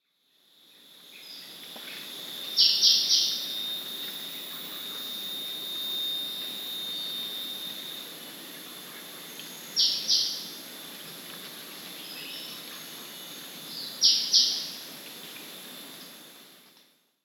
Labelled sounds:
Purple-naped Sunbird (Kurochkinegramma hypogrammicum)
- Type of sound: call
- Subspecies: hypogrammicum
- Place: Lambir Hills National Park, Sarawak, Malaysia
- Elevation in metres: 170
- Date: 2015-07-25 08:00